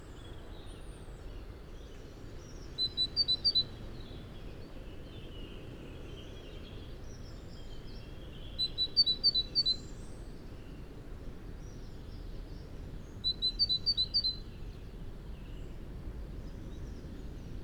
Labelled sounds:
Great Tit (Parus major)
- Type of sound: call, song
- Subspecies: newtoni
- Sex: male
- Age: adult
- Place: Ryedale District (near Helperthorpe), North Yorkshire, England, United Kingdom
- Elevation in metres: 80
- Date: 2021-02-17 08:34
- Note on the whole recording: Great tit song ... call ... dpa 4060s in parabolic to MixPre3 ... not edited ... background noise